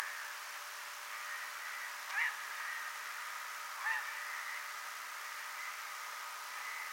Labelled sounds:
Grey Heron (Ardea cinerea)
- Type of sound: nocturnal flight call
- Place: Nationalparkzentrum Wattenmeer (near Cuxhaven), Niedersachsen, Germany
- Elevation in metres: 10
- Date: 2023-08-22 05:15